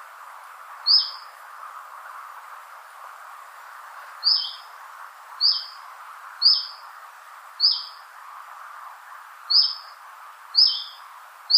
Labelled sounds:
Common Chiffchaff (Phylloscopus collybita)
- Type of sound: call